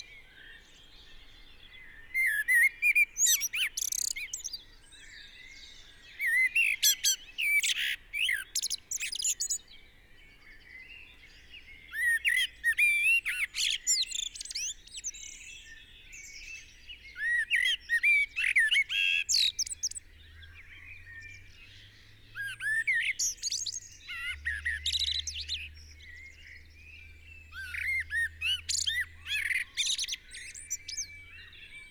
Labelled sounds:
Common Blackbird (Turdus merula)
- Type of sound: song